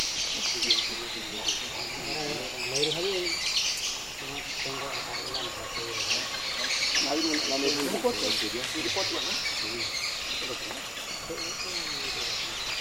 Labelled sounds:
Scaly-breasted Honeyeater (Lichmera squamata)
- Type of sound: call, song
- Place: Damar Island, Southwest Maluku, Indonesia
- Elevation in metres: 320
- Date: 2014-10-16 08:00